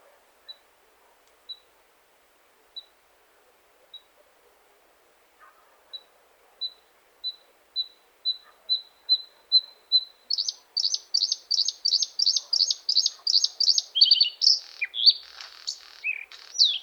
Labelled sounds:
Bluethroat (Luscinia svecica)
- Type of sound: song